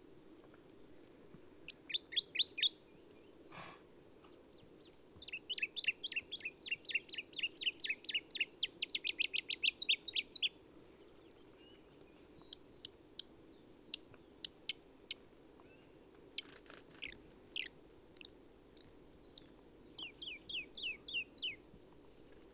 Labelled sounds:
Dusky Warbler (Phylloscopus fuscatus)
- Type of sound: song